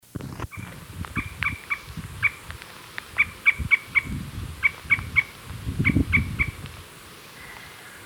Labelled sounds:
Blackish Tapaculo (Scytalopus latrans)
- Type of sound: song
- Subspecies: subcinereus
- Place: Morona-Santiago: Páramo de Matanga, Ecuador
- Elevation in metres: 3300
- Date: 1992-11-15 16:20